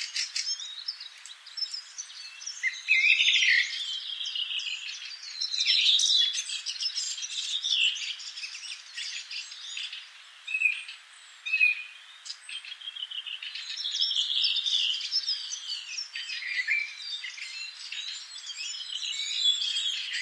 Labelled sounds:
Song Thrush (Turdus philomelos)
- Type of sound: song